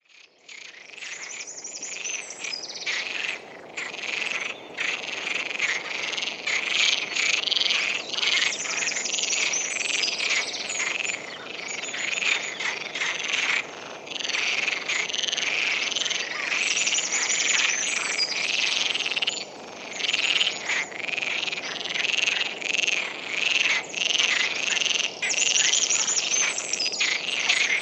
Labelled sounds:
Iberian Green Frog (Pelophylax perezi)